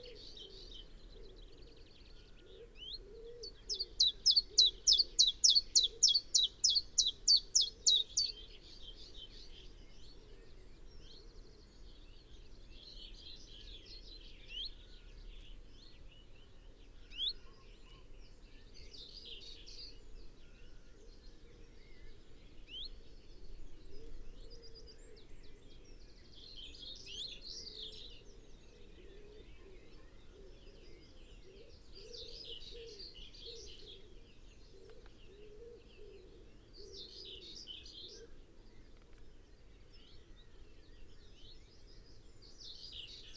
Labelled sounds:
Common Chiffchaff (Phylloscopus collybita)
- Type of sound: call